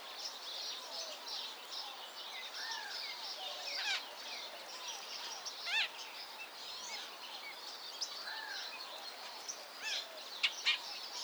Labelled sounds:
Scott's Oriole (Icterus parisorum)
- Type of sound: song